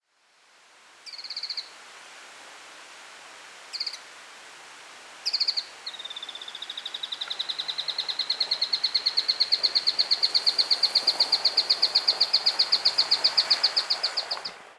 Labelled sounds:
Silvery-fronted Tapaculo (Scytalopus argentifrons)
- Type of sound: call, song
- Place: Tapantí National Park, Costa Rica
- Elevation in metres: 1500
- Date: 2017-11-10 10:30
- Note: SennheiserME66-K6/ZOOM H2n ; High Pass Filter 2500Hz 6db